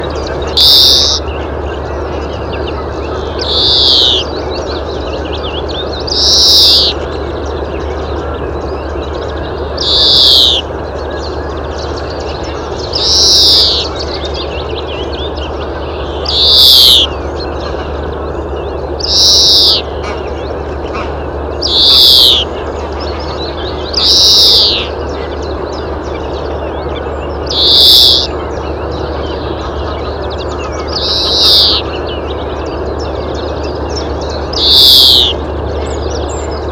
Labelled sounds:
European Greenfinch (Chloris chloris)
- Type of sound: song
- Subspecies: chloris
- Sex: male
- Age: adult
- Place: Lexmond, Vijfheerenlanden, Utrecht, Netherlands
- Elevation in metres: 0
- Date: 2021-04-09 09:10